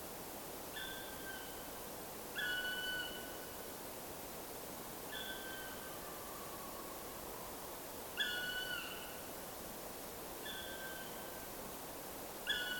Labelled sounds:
Black Woodpecker (Dryocopus martius)